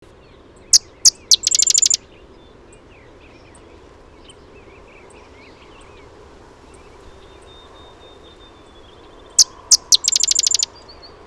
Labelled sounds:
Sedge Wren (Cistothorus stellaris)
- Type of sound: song
- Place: Kettle Moraine State Park, South Unit, Waukesha Co., Wisconsin, United States
- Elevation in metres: 270
- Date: 2009-06-06 07:15